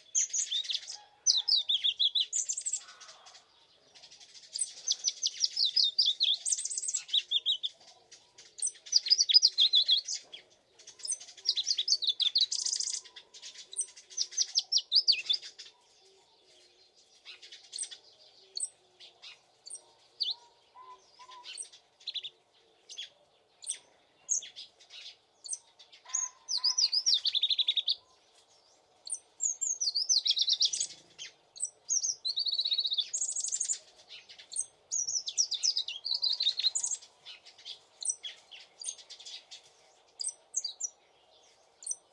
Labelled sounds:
Pallas's Leaf Warbler (Phylloscopus proregulus)
- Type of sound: song